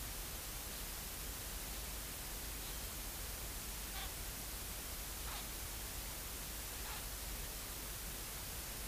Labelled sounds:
Jack Snipe (Lymnocryptes minimus)
- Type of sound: call, flight call, nocturnal flight call
- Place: Filey, North Yorkshire, United Kingdom
- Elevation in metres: 50
- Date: 2021-11-16 03:05